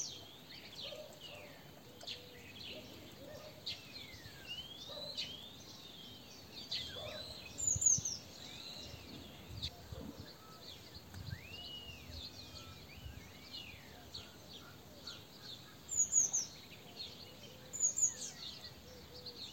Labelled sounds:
Eurasian Blue Tit (Cyanistes caeruleus)
- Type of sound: call